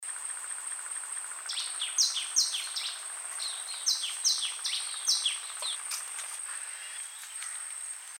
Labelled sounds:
Bar-winged Prinia (Prinia familiaris)
- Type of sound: song
- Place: Penjaringan (near North Jakarta), North Jakarta City, Jakarta, Indonesia
- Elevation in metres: 0
- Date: 2018-11-30 10:48
- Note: In mangrove